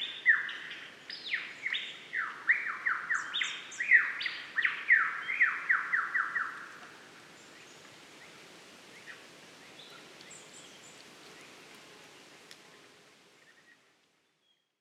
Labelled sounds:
Superb Lyrebird (Menura novaehollandiae)
- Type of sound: song